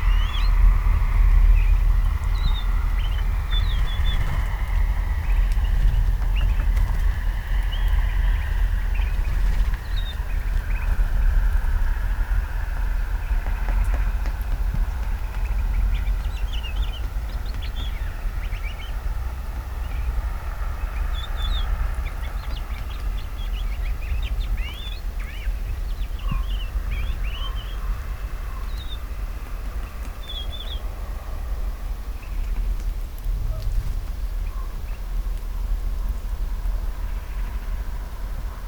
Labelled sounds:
Pine Grosbeak (Pinicola enucleator)
- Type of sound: call